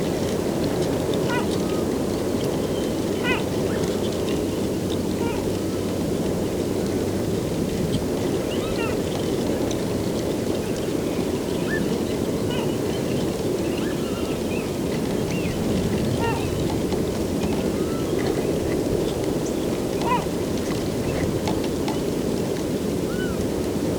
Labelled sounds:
Ruff (Calidris pugnax)
- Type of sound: call, flight call
- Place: Moëze, Charente-Maritime, Nouvelle-Aquitaine, France
- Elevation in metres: 0
- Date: 2018-02-04 08:30